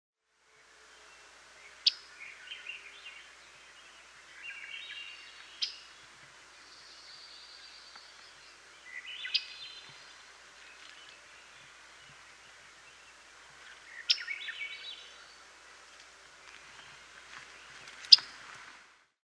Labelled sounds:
Myrtle Warbler (Setophaga coronata)
- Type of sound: call
- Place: Healy, Denali, Alaska, United States
- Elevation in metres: 420
- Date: 2016-06-07 07:00